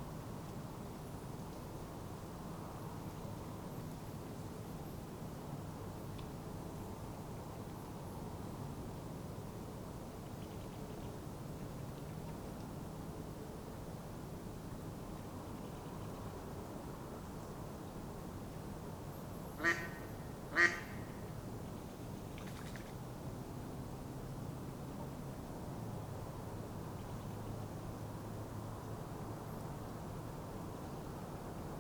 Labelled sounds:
Mallard (Anas platyrhynchos)
- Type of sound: call